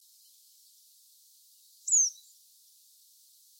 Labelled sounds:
Red-throated Pipit (Anthus cervinus)
- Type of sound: flight call
- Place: Bloemendaal, Bloemendaal, North Holland, Netherlands
- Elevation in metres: 10
- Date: 2013-10-14 10:00